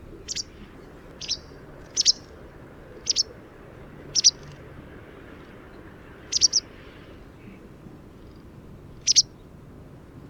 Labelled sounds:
White Wagtail (Motacilla alba)
- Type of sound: flight call
- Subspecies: alba
- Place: Roselle, Grosseto, Italy
- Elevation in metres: 40
- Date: 2008-03-21